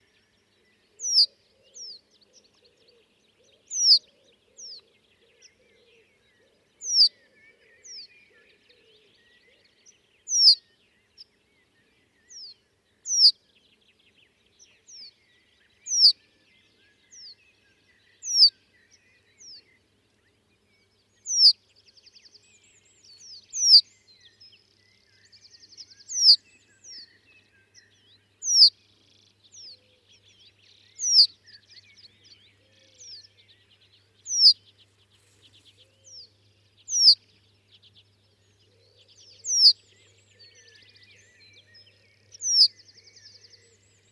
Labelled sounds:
Common Reed Bunting (Emberiza schoeniclus)
- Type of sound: call
- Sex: male
- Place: Harwood Forest, Northumberland, England, United Kingdom
- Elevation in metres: 280
- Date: 2015-06-08 21:00
- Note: call, perched, anxiety near nest (mate calling in background)